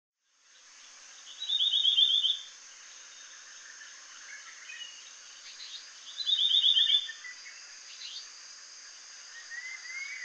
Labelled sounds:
Red-bellied Paradise Flycatcher (Terpsiphone rufiventer)
- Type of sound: song
- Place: Mad Man's crossing, Jimbe drainage, North-western province, Zambia
- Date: 2019-09-23 05:45